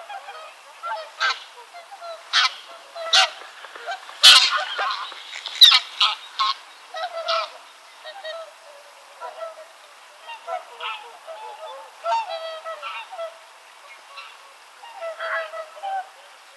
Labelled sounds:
Whooper Swan (Cygnus cygnus)